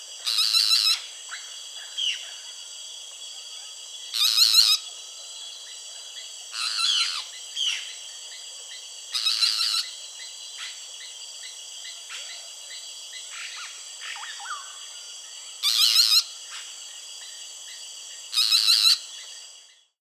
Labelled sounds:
Boat-billed Flycatcher (Megarynchus pitangua)
- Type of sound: call
- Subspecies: pitangua
- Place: Reserva Natural Palmarí, Rio Javarí, AM, Brazil
- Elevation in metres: 80
- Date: 2018-10-13 17:30